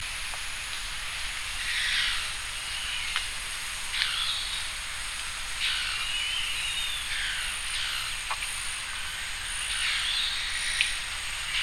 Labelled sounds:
Hairy-crested Antbird (Rhegmatorhina melanosticta)
- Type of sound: call
- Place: Gareno Lodge, Napo, Ecuador
- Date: 2006-02-18 13:00
- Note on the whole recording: ID certainty 100%. (Archiv. tape 193 side A track 41 seq. A)